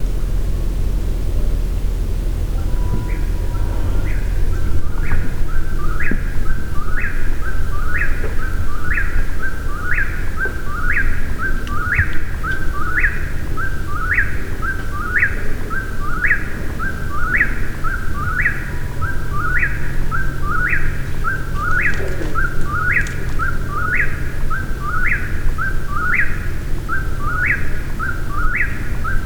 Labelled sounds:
Eastern Whip-poor-will (Antrostomus vociferus)
- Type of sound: song, bullfrogs calling, coyotes howling
- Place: East Bass Lake Forsyth Township (near Gwinn), Marquette County, Michigan, United States
- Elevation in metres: 340
- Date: 2022-06-11 23:00